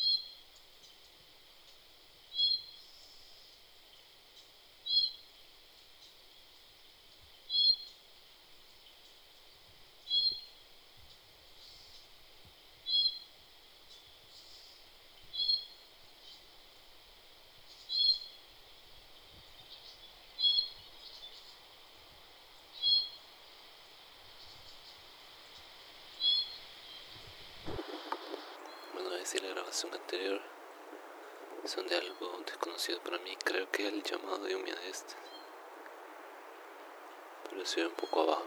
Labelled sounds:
Brown-backed Solitaire (Myadestes occidentalis)
- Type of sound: call